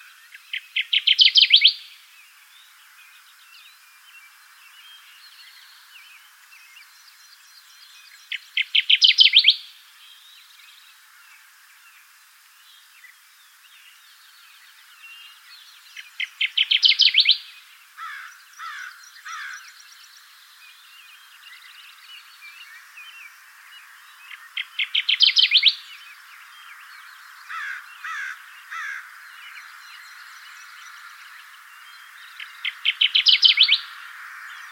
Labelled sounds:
Kirtland's Warbler (Setophaga kirtlandii)
- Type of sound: song
- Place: Rome (appox location), Adams County, Wisconsin, United States
- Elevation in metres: 300
- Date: 2016-06-18 06:30